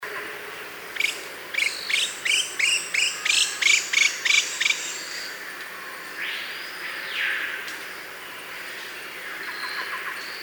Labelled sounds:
McConnell's Flycatcher (Mionectes macconnelli)
- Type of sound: song
- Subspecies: macconnelli
- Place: Serra dos Carajás. Grota Funda road, Brazil
- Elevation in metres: 240
- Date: 2005-10-29 07:55